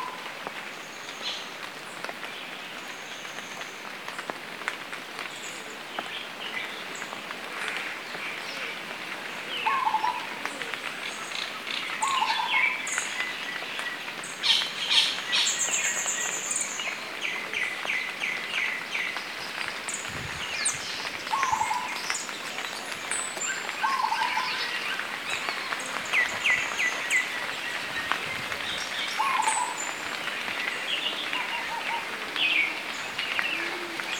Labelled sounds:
Common Myna (Acridotheres tristis)